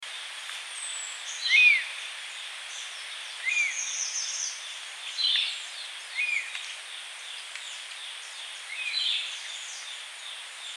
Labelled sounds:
Crested Serpent Eagle (Spilornis cheela)
- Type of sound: flight call
- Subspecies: bido
- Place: Gunung Halimun-Salak National Park, West Java, Indonesia
- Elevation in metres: 1600
- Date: 2016-07-21 10:08